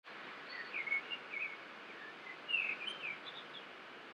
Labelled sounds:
Common Blackbird (Turdus merula)
- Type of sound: song
- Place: Rossa, Moesa, Graubünden, Switzerland
- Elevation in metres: 1100
- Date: 2017-06-02 13:30